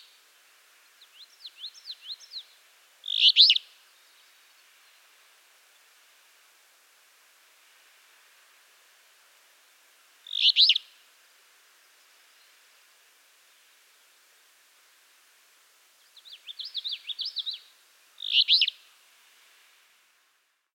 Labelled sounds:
Alder Flycatcher (Empidonax alnorum)
- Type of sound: song